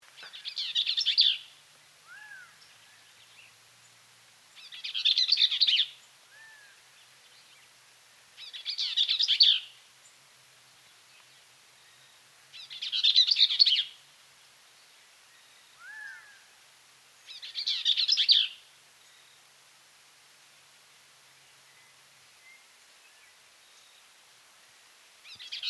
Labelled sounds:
Bell's Vireo (Vireo bellii)
- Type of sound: song
- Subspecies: arizonae
- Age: adult
- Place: Cibola National Wildlife Refuge (near Cibola), La Paz County, Arizona, United States
- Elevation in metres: 70
- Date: 2020-04-17 06:30
- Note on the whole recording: About 10m away in mix of mesquite and cottonwood